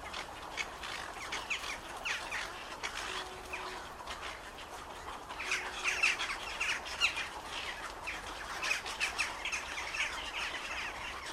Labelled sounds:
Western Cattle Egret (Bubulcus ibis)
- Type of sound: call